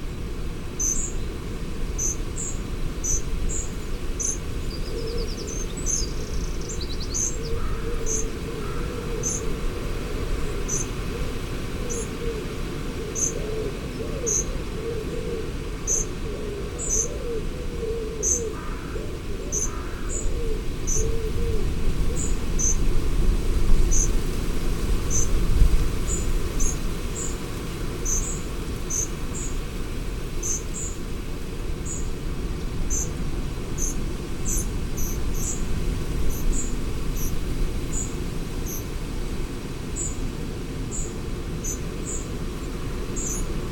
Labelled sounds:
Spotted Flycatcher (Muscicapa striata)